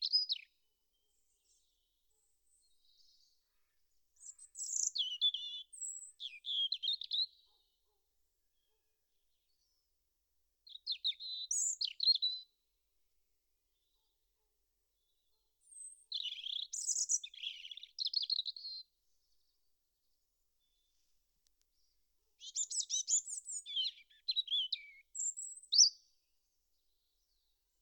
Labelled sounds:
European Robin (Erithacus rubecula)
- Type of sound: song